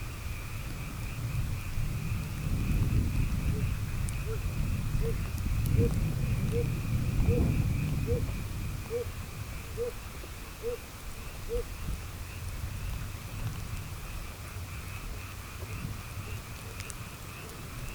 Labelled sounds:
Von Schrenck's Bittern (Ixobrychus eurhythmus)